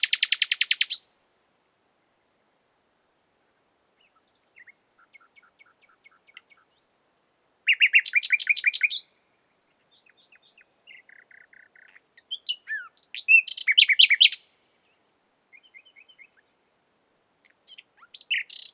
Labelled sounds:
Common Nightingale (Luscinia megarhynchos)
- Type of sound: song